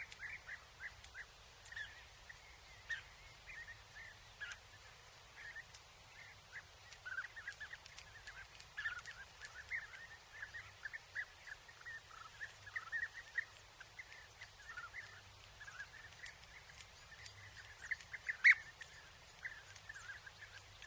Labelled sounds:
European Bee-eater (Merops apiaster)